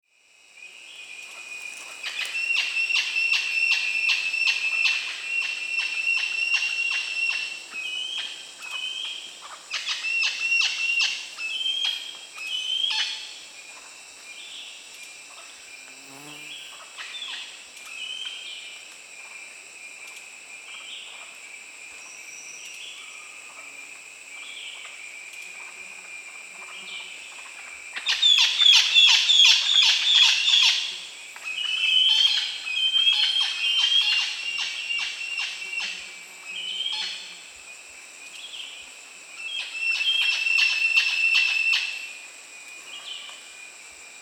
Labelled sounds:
Red-fan Parrot (Deroptyus accipitrinus)
- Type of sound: call
- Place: Régina, montagne tortue, French Guiana
- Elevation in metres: 50
- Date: 2010-09-08